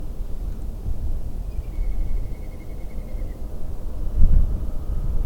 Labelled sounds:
Little Grebe (Tachybaptus ruficollis)
- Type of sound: flight call
- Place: Kortrijk, West-Vlaanderen, Vlaanderen, Belgium
- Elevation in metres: 20
- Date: 2020-03-23 02:55